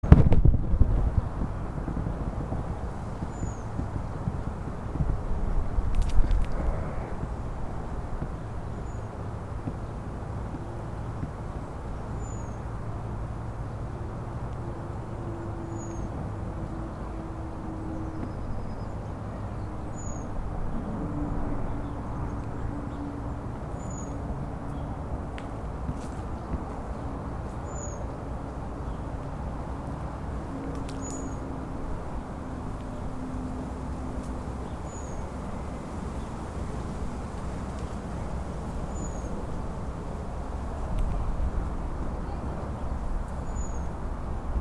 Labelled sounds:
European Robin (Erithacus rubecula)
- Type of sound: call
- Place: parque del alamillo, sevilla, andalucía, Spain
- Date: 2014-01-27